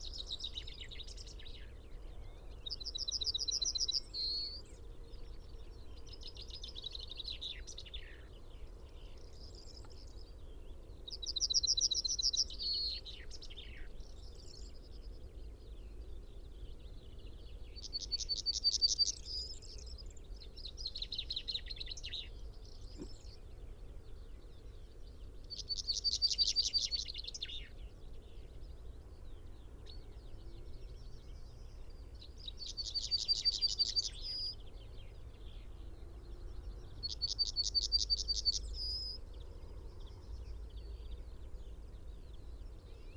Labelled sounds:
Yellowhammer (Emberiza citrinella)
- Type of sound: song
- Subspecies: citrinella
- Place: Great Britain (near West Lutton), North Yorkshire, England, United Kingdom
- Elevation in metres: 90
- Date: 2019-02-27 07:29